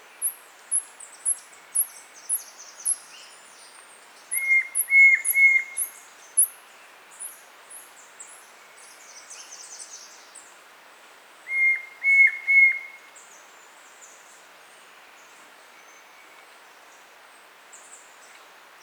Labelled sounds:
White-bellied Antpitta (Grallaria hypoleuca)
- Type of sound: song